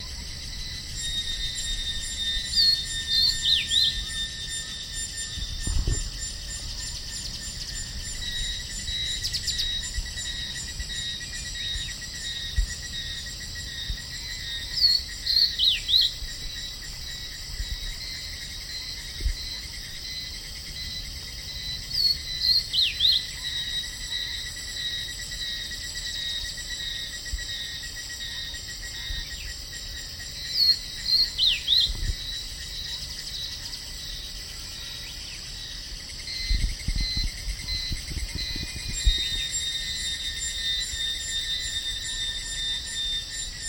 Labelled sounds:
Steere's Liocichla (Liocichla steerii)
- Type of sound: song
- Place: 祥莉花園, Hsinchu County, Taiwan
- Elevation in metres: 1000
- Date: 2022-08-15 05:19